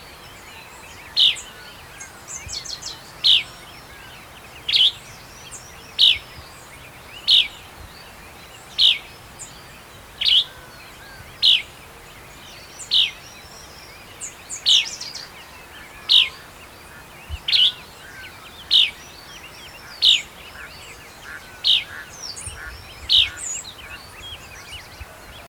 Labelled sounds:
Pacific Elaenia (Myiopagis subplacens)
- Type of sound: dawn song